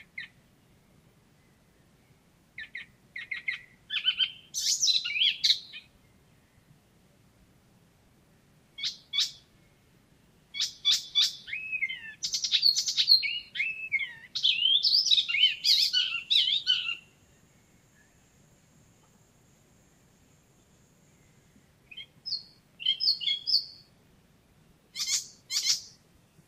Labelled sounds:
Icterine Warbler (Hippolais icterina)
- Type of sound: song